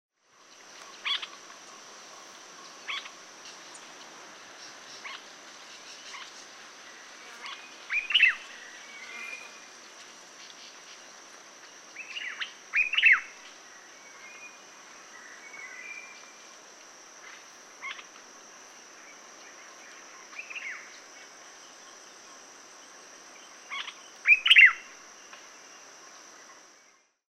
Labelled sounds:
Dark-capped Bulbul (Pycnonotus tricolor)
- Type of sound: song
- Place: Mbulo forest, North-western province, Zambia
- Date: 2019-09-26 18:00